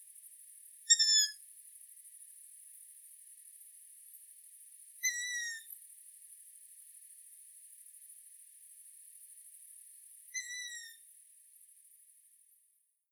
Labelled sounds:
Long-eared Owl (Asio otus)